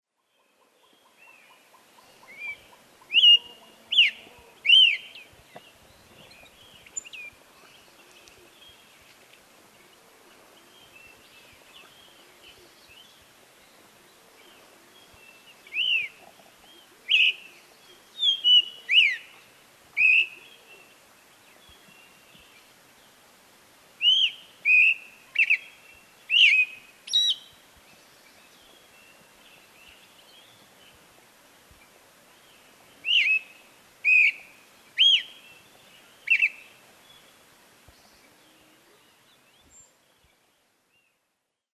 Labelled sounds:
Austral Thrush (Turdus falcklandii)
- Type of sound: call
- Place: PN La Campana, Chile
- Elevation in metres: 390
- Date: 2007-09-29 08:00